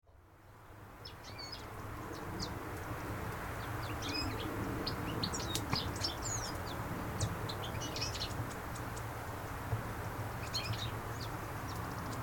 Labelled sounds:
European Goldfinch (Carduelis carduelis)
- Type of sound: song
- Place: Sentina Natural Regional Reserve, San Benedetto del Tronto, AP, Italy
- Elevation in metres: 0
- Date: 2022-12-05 08:00
- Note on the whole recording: Singing on the edge of a little pond